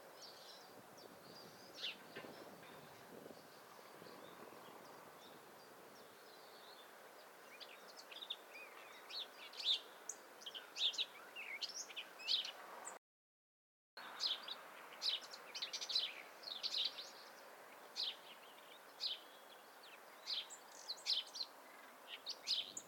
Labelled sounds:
Common Whitethroat (Curruca communis)
- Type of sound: song